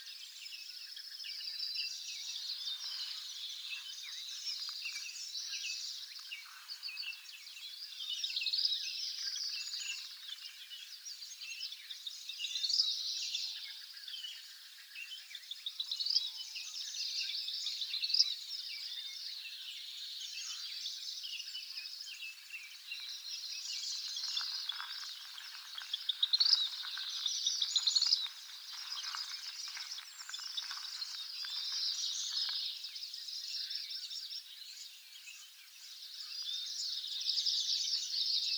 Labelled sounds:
Vermilion Flycatcher (Pyrocephalus obscurus)
- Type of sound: dawn song